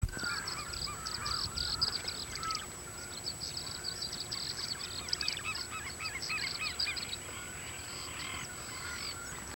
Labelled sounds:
Chilean Swallow (Tachycineta leucopyga)
- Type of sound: song
- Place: Reserva Biológica do Mato Grande - Arroio Grande, Rio Grande do Sul, Brazil
- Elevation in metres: 0
- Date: 2008-08-23 10:08